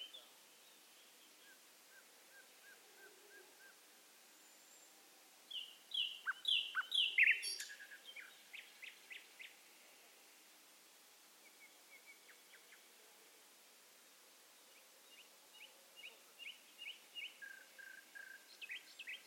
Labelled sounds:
Common Nightingale (Luscinia megarhynchos)
- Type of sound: song